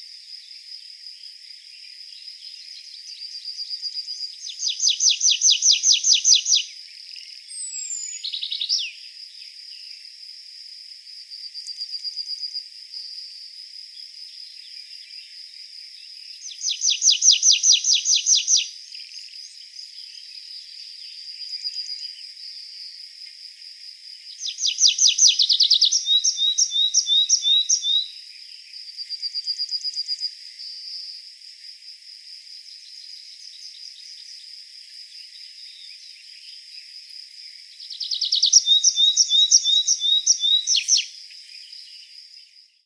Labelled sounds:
Tree Pipit (Anthus trivialis)
- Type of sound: song